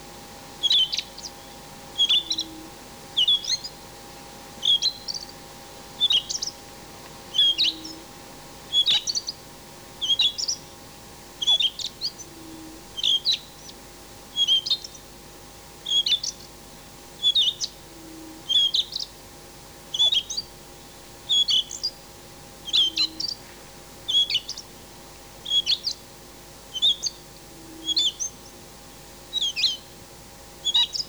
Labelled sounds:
Glossy-black Thrush (Turdus serranus)
- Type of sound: song